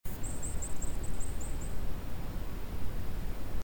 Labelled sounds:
Fawn-breasted Tanager (Pipraeidea melanonota)
- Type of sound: song
- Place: Villa de Leyva, Boyaca, Colombia
- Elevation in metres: 2200
- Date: 2000-07-15 07:30